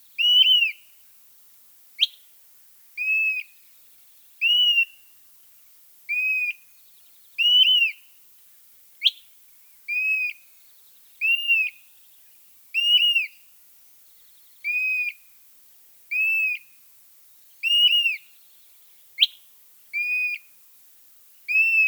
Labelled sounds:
Dusky-capped Flycatcher (Myiarchus tuberculifer)
- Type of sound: dawn song